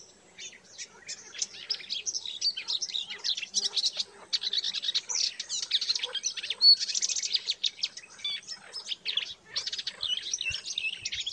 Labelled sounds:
Marsh Warbler (Acrocephalus palustris)
- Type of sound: imitation, song
- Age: adult
- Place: Sredanci, Općina Donji Andrijevci, Brodsko-posavska županija, Croatia
- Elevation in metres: 80
- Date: 2021-06-07 12:00
- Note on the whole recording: long recording, no modifications; few males singing nearby